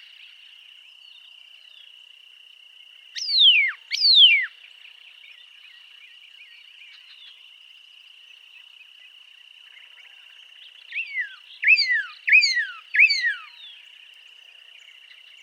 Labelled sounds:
Pyrrhuloxia (Cardinalis sinuatus)
- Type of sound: song